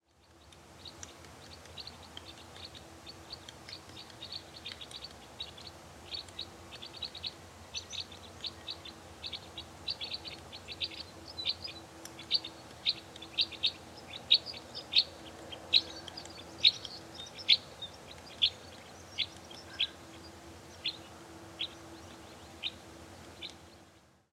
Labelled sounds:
Red Crossbill (Loxia curvirostra)
- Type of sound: flight call
- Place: Kåddis, Umeå, Västerbottens län, Sweden
- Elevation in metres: 60
- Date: 2023-10-03 09:30
- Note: SNR 43dB (ISO/ITU). Call type N4/C